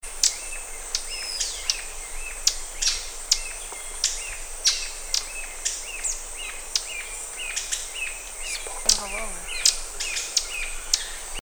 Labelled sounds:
Grey-breasted Sabrewing (Campylopterus largipennis)
- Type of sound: song
- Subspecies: aequatorialis
- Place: Porto Velho, Rondônia, Brazil
- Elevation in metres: 100
- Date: 2015-10-28 09:00
- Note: Other species not identifies singing in the background